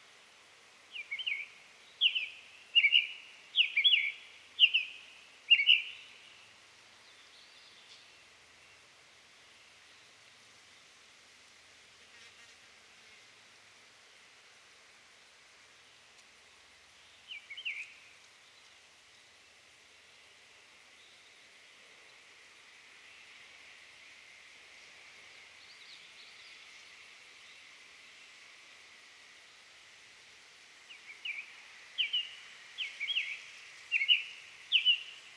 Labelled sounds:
Summer Tanager (Piranga rubra)
- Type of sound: song